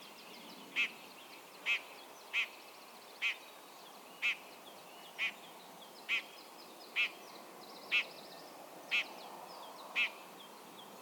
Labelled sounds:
Red-backed Shrike (Lanius collurio)
- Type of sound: call
- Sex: male
- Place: Arrondissement de Saint-Claude (near Longchaumois), Jura, Bourgogne-Franche-Comté, France
- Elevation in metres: 900
- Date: 2022-06-01 06:00